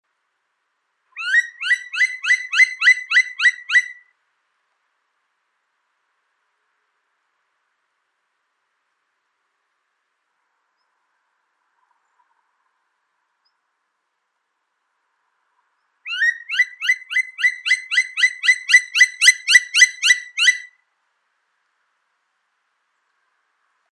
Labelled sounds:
Black Woodpecker (Dryocopus martius)
- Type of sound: song
- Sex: male
- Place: Gmina Orneta (near Orneta), lidzbarski, warmińsko-mazurskie, Poland
- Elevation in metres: 50
- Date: 2016-02-12 13:00